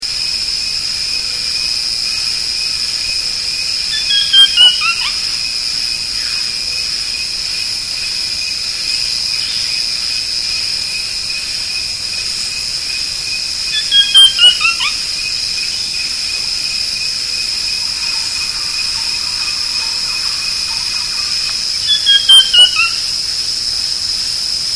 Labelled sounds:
Buff-throated Foliage-gleaner (Automolus ochrolaemus)
- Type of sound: song
- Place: Sachavacayoc Lodge, Tambopata, Peru
- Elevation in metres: 270
- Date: 2003-09-30 9:00